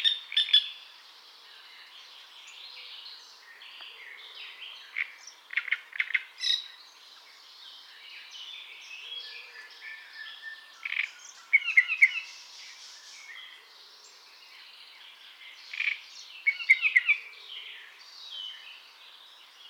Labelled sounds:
Great Reed Warbler (Acrocephalus arundinaceus)